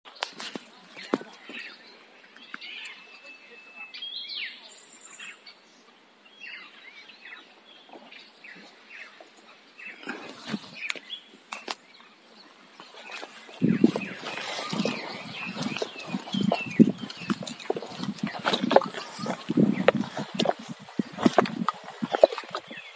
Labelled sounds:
Asian Koel (Eudynamys scolopaceus)
- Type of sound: song
- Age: adult
- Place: Laoshan Forest Park, Nanjing Shi, Jiangsu Sheng, China
- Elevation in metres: 200
- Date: 2021-05-28 14:00